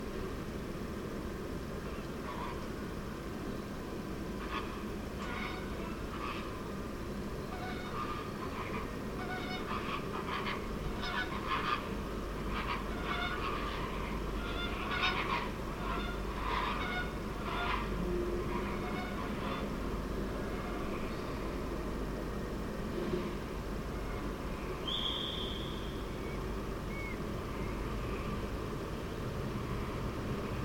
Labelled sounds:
Greater Flamingo (Phoenicopterus roseus)
- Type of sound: nocturnal flight call
- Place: Plaça Vila VNG - Catalunya, Spain
- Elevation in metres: 20
- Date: 2021-04-09 23:46